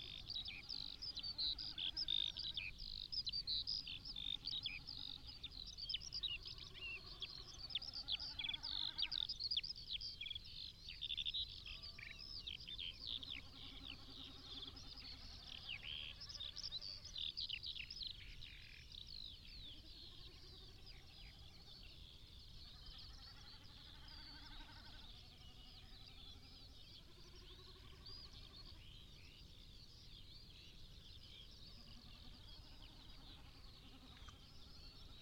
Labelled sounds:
Common Snipe (Gallinago gallinago)